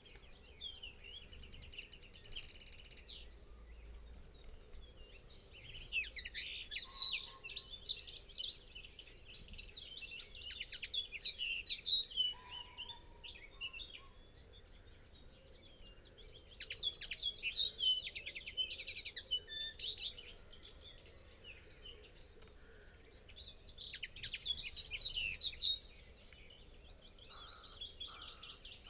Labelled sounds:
Common Linnet (Linaria cannabina)
- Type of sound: song